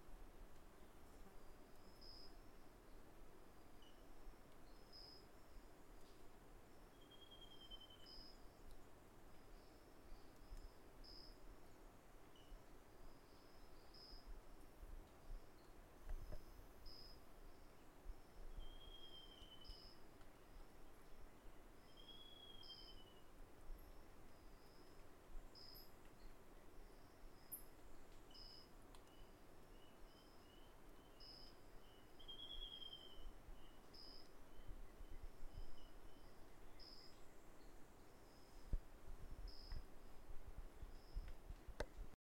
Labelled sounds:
Slaty-crowned Antpitta (Grallaricula nana)